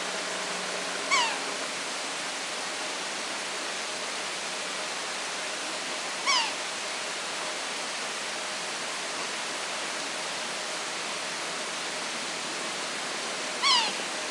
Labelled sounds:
Yellow-bellied Sapsucker (Sphyrapicus varius)
- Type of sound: call
- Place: Angangueo, Michoacán, Mexico
- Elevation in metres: 3200
- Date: 2012-10-29 10:02
- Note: Hembra